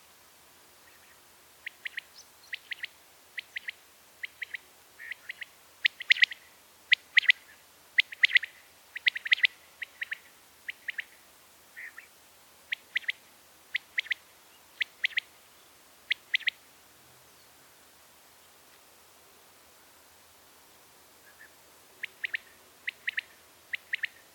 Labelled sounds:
Common Quail (Coturnix coturnix)
- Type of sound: song
- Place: Wuustwezel, Antwerpen, Vlaanderen, Belgium
- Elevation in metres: 10
- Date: 2019-07-20 00:00